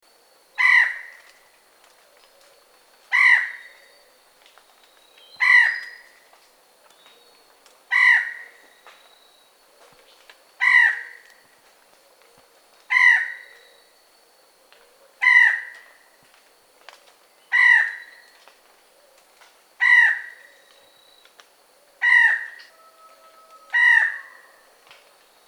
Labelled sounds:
Bronze-tailed Peacock-Pheasant (Polyplectron chalcurum)
- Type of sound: song
- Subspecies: chalcurum
- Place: Tapan Road, West Sumatra, Sumatra, Indonesia
- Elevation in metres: 1250
- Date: 2016-07-09 07:11